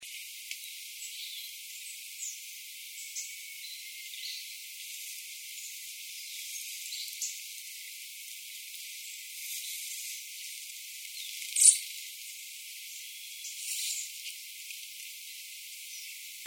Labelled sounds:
Turquoise Dacnis (Dacnis hartlaubi)
- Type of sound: song
- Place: Soata (Reserva de Aves para Amazilia castaneiventris y Macroagelaius), Colombia
- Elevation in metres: 2000
- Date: 2009-01-09 08:00
- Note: Tiene tres ships introductorios y luego un trino final que es hecho por el macho